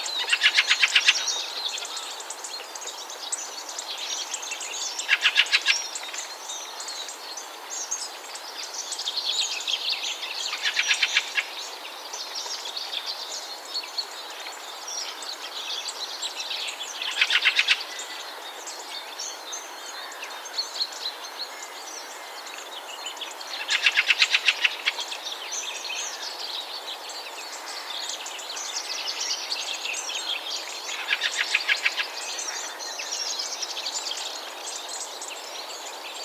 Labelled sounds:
Fieldfare (Turdus pilaris)
- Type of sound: call